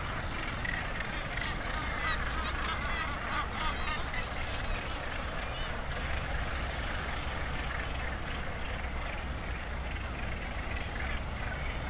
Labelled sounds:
Northern Gannet (Morus bassanus)